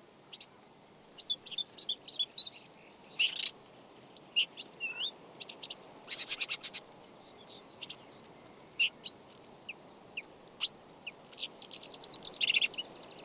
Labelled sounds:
Red-backed Shrike (Lanius collurio)